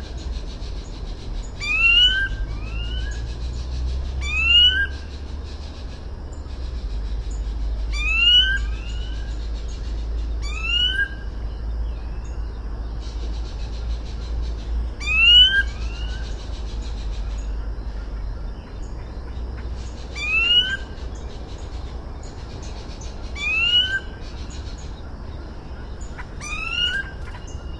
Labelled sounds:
Clay-colored Thrush (Turdus grayi)
- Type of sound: alarm call